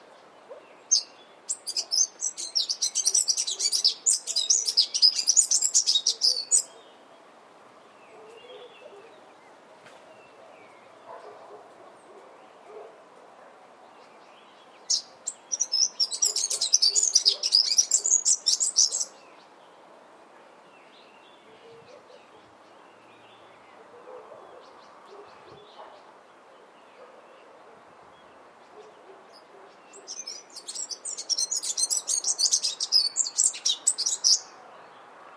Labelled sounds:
Greater Double-collared Sunbird (Cinnyris afer)
- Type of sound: call
- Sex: male
- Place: Grahamstown, Western District, Eastern Cape, South Africa
- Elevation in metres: 600
- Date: 2017-08-08 08:30
- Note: A male bird seen calling from a tall tree in a suburban garden at the end of winter